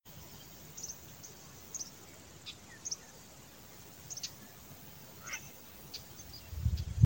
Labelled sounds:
European Serin (Serinus serinus)
- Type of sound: flight call
- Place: Oprisavci, Općina Oprisavci, Brodsko-posavska županija, Croatia
- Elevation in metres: 80
- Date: 2021-07-25 08:30